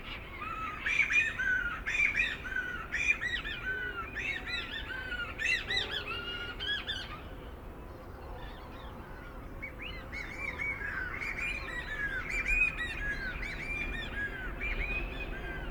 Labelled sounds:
Boyd's Shearwater (Puffinus boydi)
- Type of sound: flight call, nocturnal flight call, song
- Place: Higher ground in the northeastern part of Raso, Cape Verde
- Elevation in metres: 80
- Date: 2007-03-22 23:11